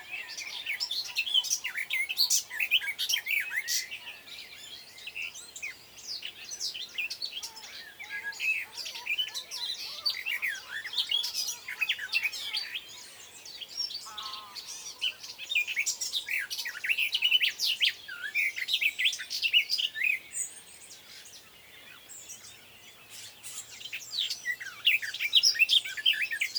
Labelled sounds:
Garden Warbler (Sylvia borin)
- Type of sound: song